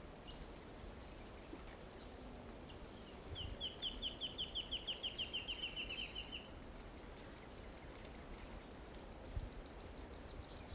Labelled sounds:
Moustached Antwren (Myrmotherula ignota)